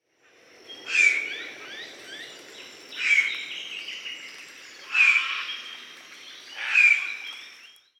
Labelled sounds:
Satin Bowerbird (Ptilonorhynchus violaceus)
- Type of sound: call
- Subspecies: violaceus
- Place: Royal National Park (near Lilyvale), New South Wales, Australia
- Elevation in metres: 220
- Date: 2013-09-03 10:00
- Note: Short calls